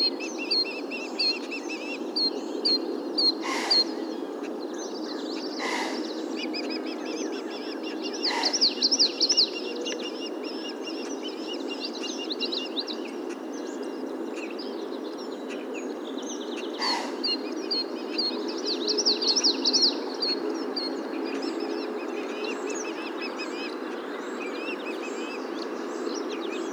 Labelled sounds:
Western Osprey (Pandion haliaetus)